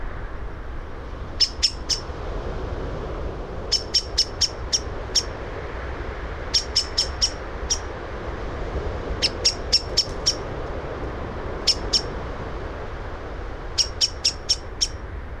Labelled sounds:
Common Blackbird (Turdus merula)
- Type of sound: call
- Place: Courtown, Wexford, County Wexford, Ireland
- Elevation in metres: 10
- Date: 2021-11-16 16:00